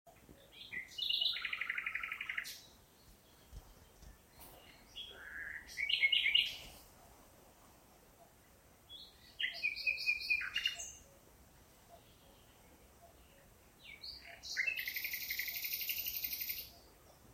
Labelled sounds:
Common Nightingale (Luscinia megarhynchos)
- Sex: male
- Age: adult
- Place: Diensdorf-Radlow, Ferienhotel (near Diensdorf-Radlow), Brandenburg, Germany
- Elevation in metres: 50
- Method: in the hand